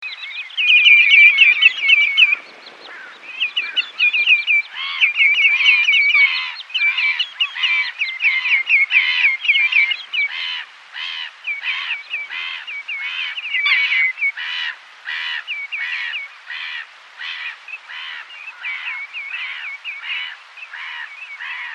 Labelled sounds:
Common Greenshank (Tringa nebularia)
- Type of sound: alarm call, flight call
- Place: Saltfjärden, Kirkkonummi, Uusimaa, Finland
- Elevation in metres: 10
- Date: 2015-04-25 15:08